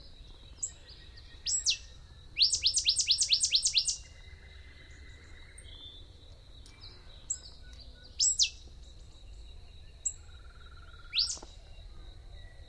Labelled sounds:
Bridled Sparrow (Peucaea mystacalis)
- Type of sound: song
- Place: Maninalcingo. entre Ahuehuetltlan y Piaxtla, Puebla, Mexico
- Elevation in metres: 1500
- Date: 2016-07-16 08:00